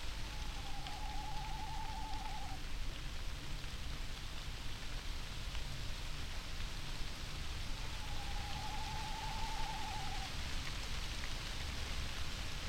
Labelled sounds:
Tawny Owl (Strix aluco)
- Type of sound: call